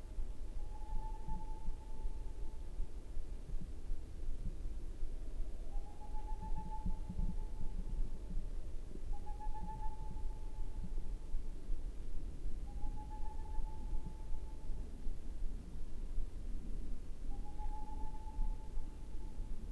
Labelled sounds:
Boreal Owl (Aegolius funereus)
- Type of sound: song